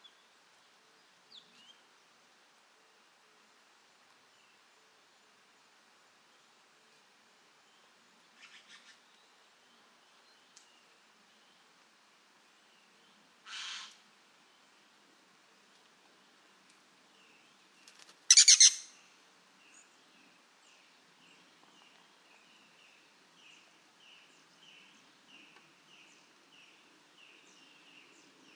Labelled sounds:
Chestnut-winged Cuckoo (Clamator coromandus)